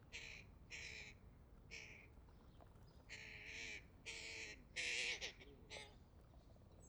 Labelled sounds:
Hooded Crow (Corvus cornix)
- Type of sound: begging call
- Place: Berlin-Kreuzberg, Mariannenplatz, Germany
- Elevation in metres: 40
- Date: 2023-06-13 06:15